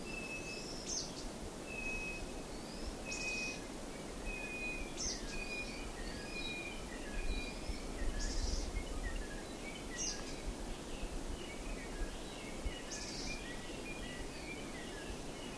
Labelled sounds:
Muisca Antpitta (Grallaria rufula)
- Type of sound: song
- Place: PNN Chingaza, sector Palacio, Colombia
- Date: 2005-07-05 6:10